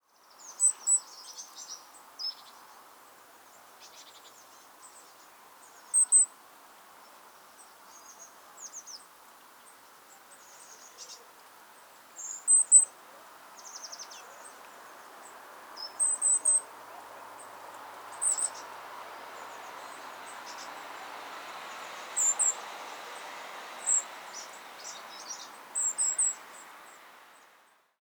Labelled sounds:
Common Firecrest (Regulus ignicapilla)
- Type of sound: call
- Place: Cuenca del Medio Jarama (near Navacerrada), Madrid, Comunidad de Madrid, Spain
- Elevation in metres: 1300
- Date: 2016-08-20 12:45
- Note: Same bird as XC350334. High-pass filtered (1500Hz, 6dB)